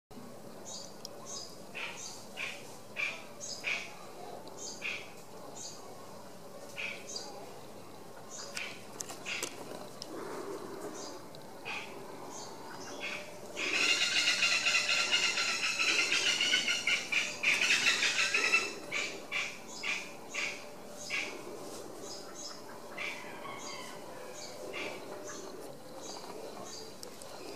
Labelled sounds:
Plain Chachalaca (Ortalis vetula)
- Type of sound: call
- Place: Chinameca, Chinameca, Veracruz, Veracruz, Mexico
- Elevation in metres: 40
- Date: 2023-10-22 11:14
- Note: The Ortalis vetula was on the tree canopy of an Andira galeottiana, sound recorded and processed on Raven Lite software